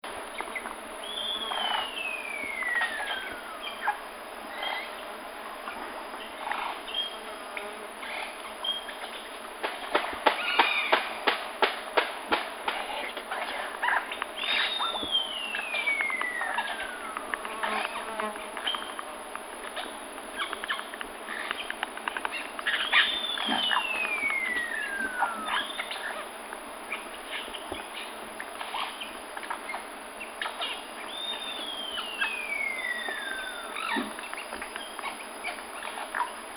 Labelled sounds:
Wattled Curassow (Crax globulosa)
- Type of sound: song
- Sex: male
- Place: Anori, Amazonas, Brazil
- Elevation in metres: 20
- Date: 2013-11-21 09:00